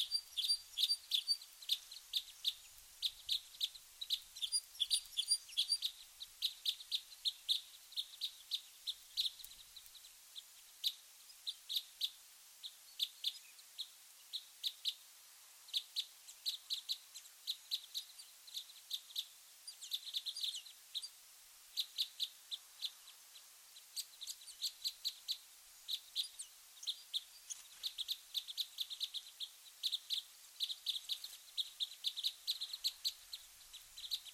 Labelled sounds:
Red Crossbill (Loxia curvirostra)